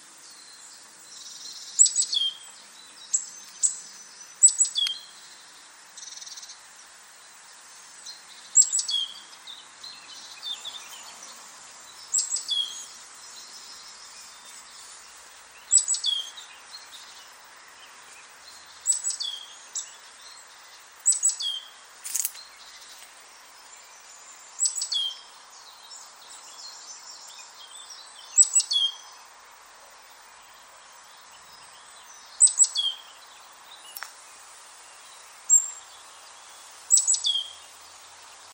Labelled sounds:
Great Tit (Parus major)